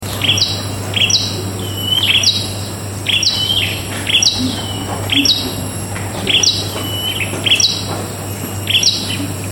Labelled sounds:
Ashy Tailorbird (Orthotomus ruficeps)
- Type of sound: song
- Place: Rainforest Discovery Center, Forest Trail, Sepilok, Sandakan, Sabah, Malaysia
- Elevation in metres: 20
- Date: 2014-06-21 13:30